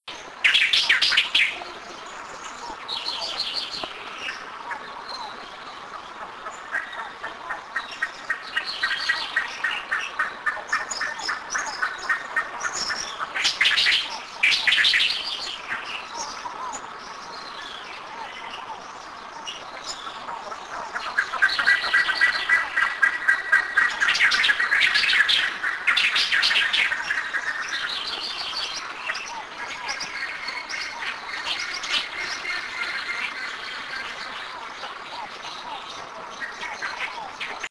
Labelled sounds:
Stripe-backed Wren (Campylorhynchus nuchalis)
- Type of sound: song
- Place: Llanos - Hato El Cedral, Venezuela
- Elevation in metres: 90
- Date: 2008-02-05 05:30